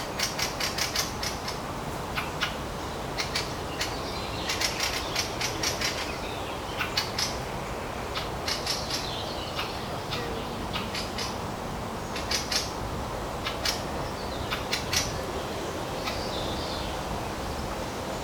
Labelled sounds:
Fieldfare (Turdus pilaris)
- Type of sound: alarm call